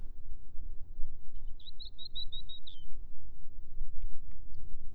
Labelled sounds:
Asian Desert Warbler (Curruca nana)
- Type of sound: song
- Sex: male
- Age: adult
- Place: Saikhan-Ovoo, Saixan-Ovoo, Dundgovi, Mongolia
- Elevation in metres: 1400
- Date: 2023-05-27 17:02